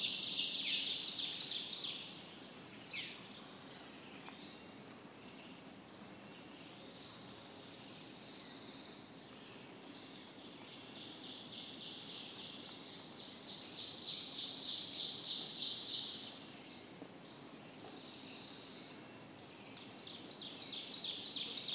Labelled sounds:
Ovenbird (Seiurus aurocapilla)
- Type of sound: song